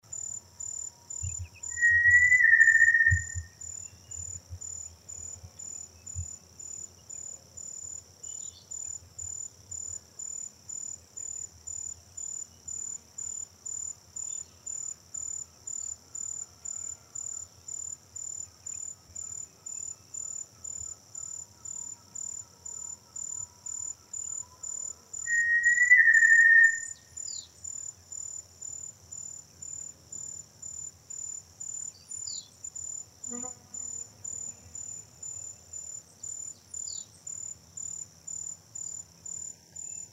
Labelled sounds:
Little Tinamou (Crypturellus soui)
- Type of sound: song
- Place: Ferreira Gomes, Amapá, Brazil
- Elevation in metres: 70
- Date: 2017-06-17 08:00